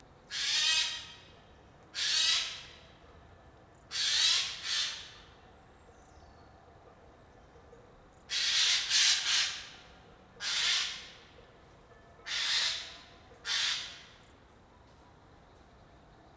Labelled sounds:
Eurasian Jay (Garrulus glandarius)
- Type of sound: alarm call
- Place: Arrondissement de Foix (near Val-de-Sos), Ariege, Occitanie, France
- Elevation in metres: 1300
- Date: 2023-08-24 06:00
- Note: Hi everyone, I'd like to make sure I got this right. Is this a Jay making a quite prominent alarm call? Thanks in advance